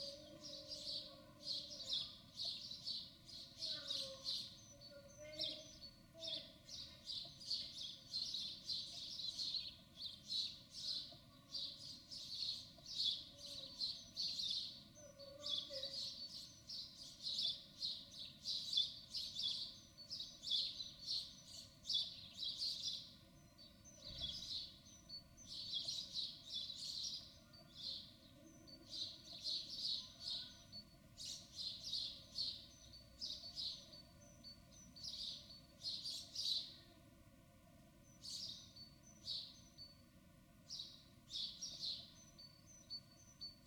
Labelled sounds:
House Sparrow (Passer domesticus)